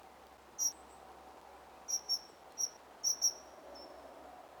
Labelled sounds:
Dunnock (Prunella modularis)
- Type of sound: call
- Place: Saint-Léger-en-Yvelines, Yvelines, Île-de-France, France
- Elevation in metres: 130
- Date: 2021-02-13 08:00